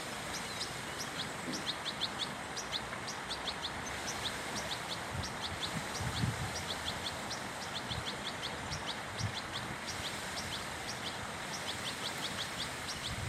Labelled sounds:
European Goldfinch (Carduelis carduelis)
- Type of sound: begging call